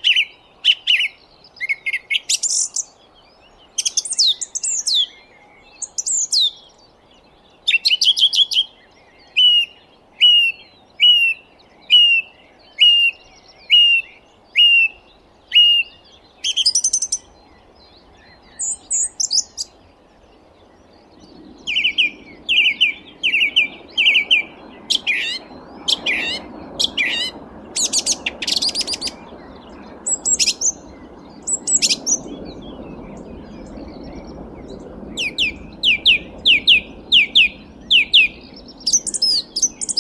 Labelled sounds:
Song Thrush (Turdus philomelos)
- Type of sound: song